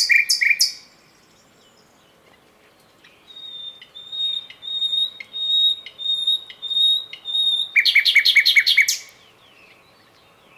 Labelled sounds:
Common Nightingale (Luscinia megarhynchos)
- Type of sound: song